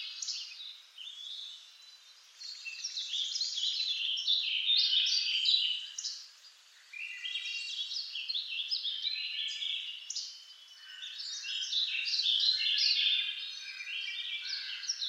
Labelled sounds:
Warbling Vireo (Vireo gilvus)
- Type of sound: song